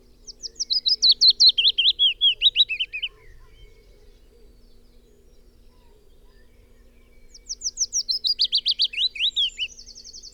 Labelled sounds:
Willow Warbler (Phylloscopus trochilus)
- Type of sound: song
- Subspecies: trochilus
- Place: Ryedale District (near West Lutton), North Yorkshire, England, United Kingdom
- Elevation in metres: 100
- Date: 2018-04-27 05:32